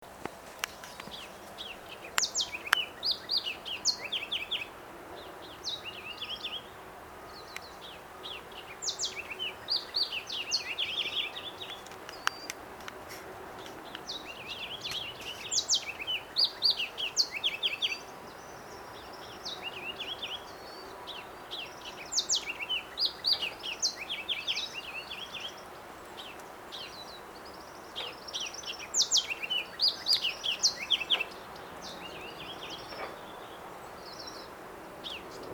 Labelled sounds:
House Wren (Troglodytes aedon)
- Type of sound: song
- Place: Humedal Chia, Cundinamarca, Ronda Río Bogotá, Colombia
- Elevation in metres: 2600
- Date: 2014-01-11 07:30